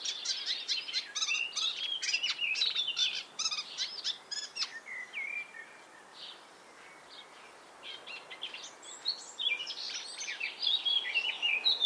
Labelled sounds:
Eurasian Reed Warbler (Acrocephalus scirpaceus)
- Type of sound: song